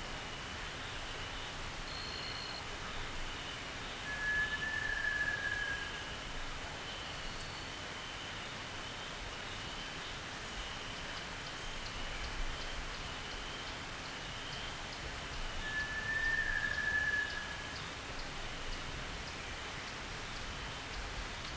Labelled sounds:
Little Tinamou (Crypturellus soui)
- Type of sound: song